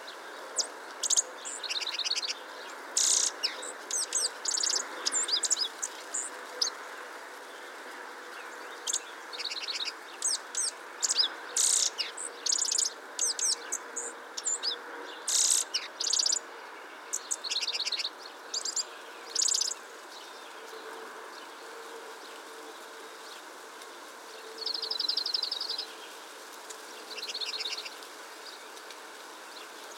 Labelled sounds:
Dark-eyed Junco (Junco hyemalis)
- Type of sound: song